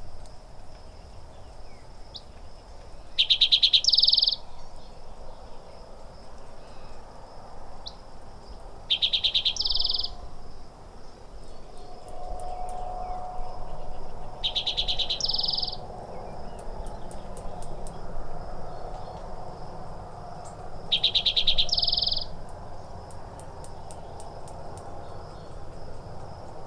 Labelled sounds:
Spotted Towhee (Pipilo maculatus)
- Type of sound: song